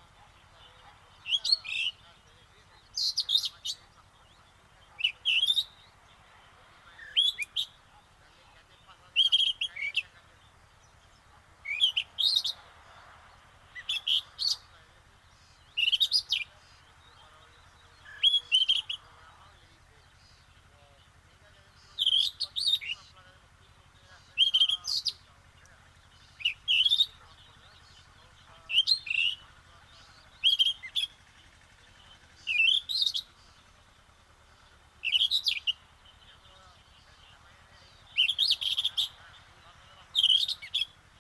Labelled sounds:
Rufous-tailed Scrub Robin (Cercotrichas galactotes)
- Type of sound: song